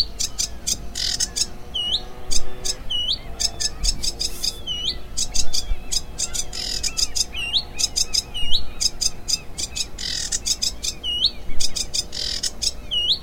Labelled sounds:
Sedge Warbler (Acrocephalus schoenobaenus)
- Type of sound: song